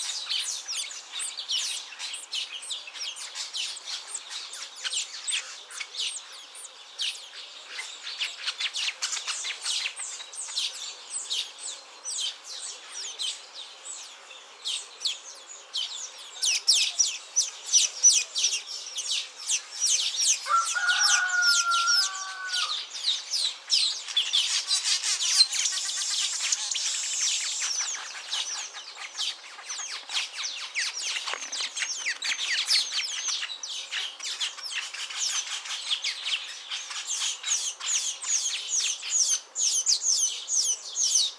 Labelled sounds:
Cape Weaver (Ploceus capensis)